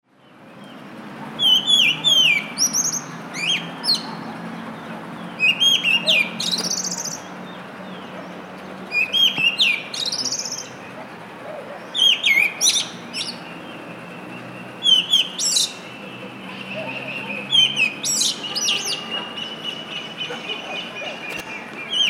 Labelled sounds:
Great Thrush (Turdus fuscater)
- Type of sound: song
- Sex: male
- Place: Hoya de Loja - Área Urbana, Ecuador
- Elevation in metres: 2100
- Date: 2015-08-27 06:15
- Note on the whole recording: Recorded in Jipiro Park, north of the city